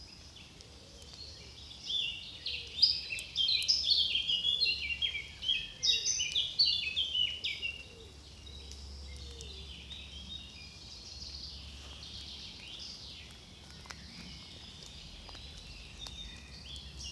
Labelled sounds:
Eurasian Blackcap (Sylvia atricapilla)